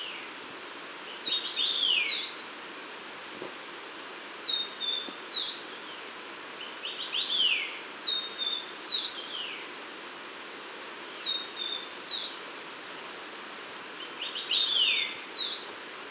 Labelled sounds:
Taiwan Vivid Niltava (Niltava vivida)
- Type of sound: song
- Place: Zhongzhiguan Trail, Taiwan
- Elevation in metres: 2300
- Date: 2020-06-16 14:00